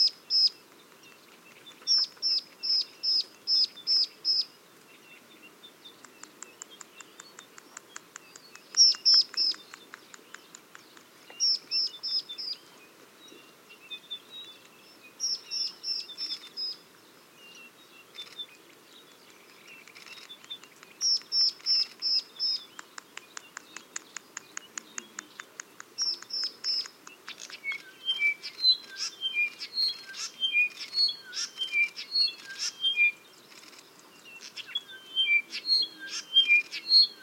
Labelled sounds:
Wing-snapping Cisticola (Cisticola ayresii)